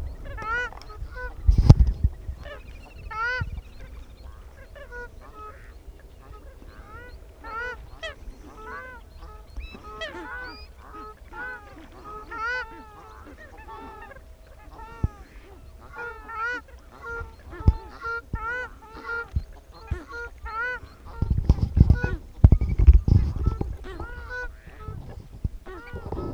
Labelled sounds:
South African Shelduck (Tadorna cana)
- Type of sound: call